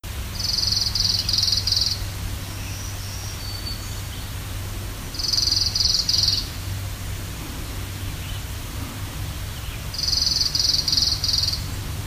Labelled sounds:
Dark-eyed Junco (Junco hyemalis)
- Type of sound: call, song
- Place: Malcom Bluffs Nature Reserve, Wiarton, Bruce County, Ontario, Canada
- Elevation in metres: 260
- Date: 2017-07-31 10:30
- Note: This is a short sample of a few minutes of this call. I could not see the bird as it was below a cliff edge for me, in a forested area (forested above and below the cliff, but near water). The calling went on when I arrived and after I left, for several minutes. Weather was sunny and warm